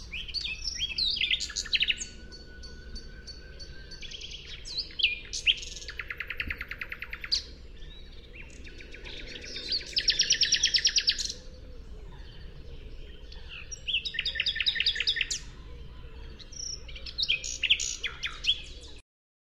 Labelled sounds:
Common Nightingale (Luscinia megarhynchos)
- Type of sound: song